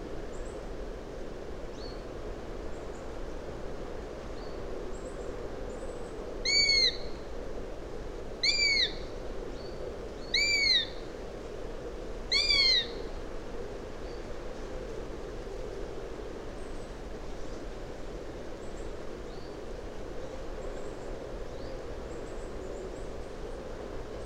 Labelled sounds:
Eurasian Sparrowhawk (Accipiter nisus)
- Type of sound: begging call